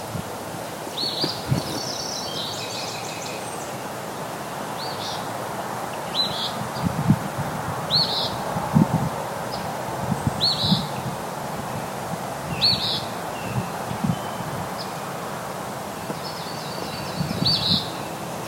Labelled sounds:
Eastern Phoebe (Sayornis phoebe)
- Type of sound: song, countersinging
- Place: LaPlatte River Marsh Natural Area, United States
- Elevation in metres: 30
- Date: 2019-04-28 10:30